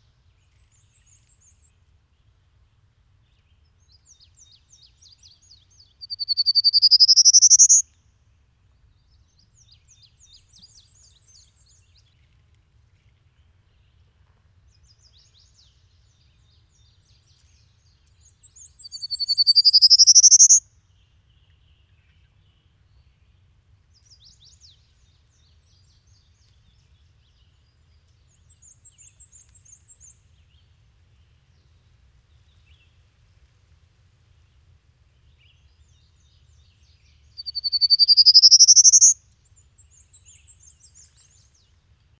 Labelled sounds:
Prairie Warbler (Setophaga discolor)
- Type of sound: song